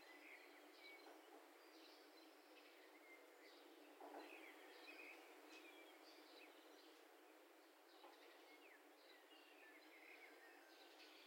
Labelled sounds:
House Sparrow (Passer domesticus)